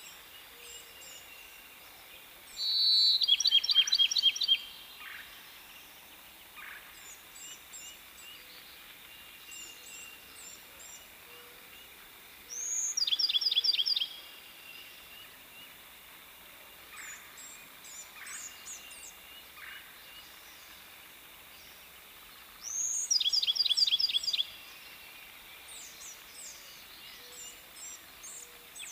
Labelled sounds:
Bachman's Sparrow (Peucaea aestivalis)
- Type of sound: song